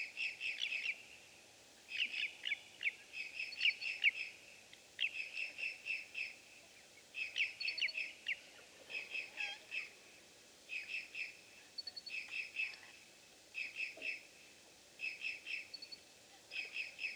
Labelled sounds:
Common Greenshank (Tringa nebularia)